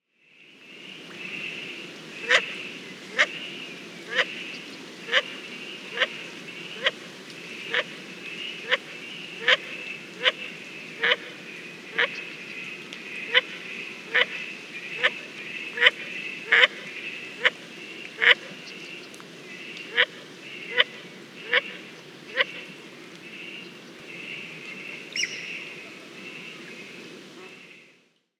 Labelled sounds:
Grey Teal (Anas gracilis)
- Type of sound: call
- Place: Congelin Dam, Dryandra Woodland, Western Australia, Australia
- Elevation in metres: 280
- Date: 2017-07-25 07:30
- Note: 'Quack' type calls with a single whistle towards the end of the cut